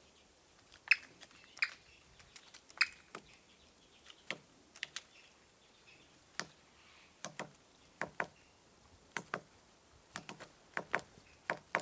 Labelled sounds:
Black-backed Woodpecker (Picoides arcticus)